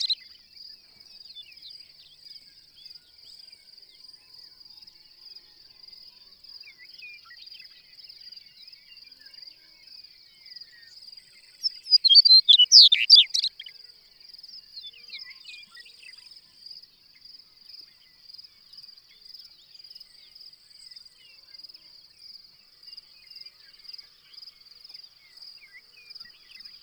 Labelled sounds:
Chestnut-collared Longspur (Calcarius ornatus)
- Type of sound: song